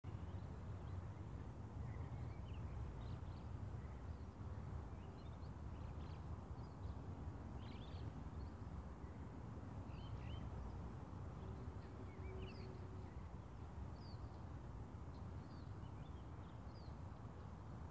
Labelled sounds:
Cape Robin-Chat (Cossypha caffra)
- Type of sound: call, song
- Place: Cavalli Wine and Stud Farm, Western Cape, South Africa
- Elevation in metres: 130
- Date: 2016-01-27 09:00